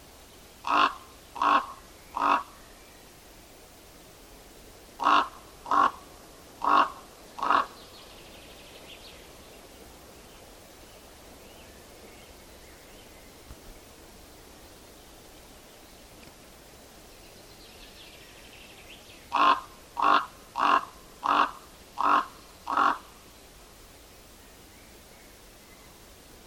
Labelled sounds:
Northern Raven (Corvus corax)
- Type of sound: call